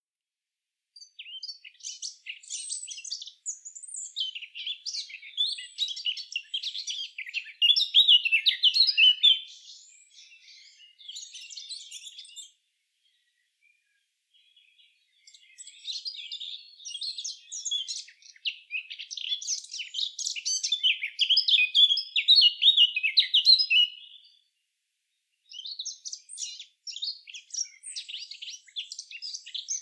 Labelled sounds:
Eurasian Blackcap (Sylvia atricapilla)
- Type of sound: song
- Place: Urdenbacher Kämpen, Düsseldorf, Nordrhein-Westfalen, Germany
- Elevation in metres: 40
- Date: 2017-05-21 12:58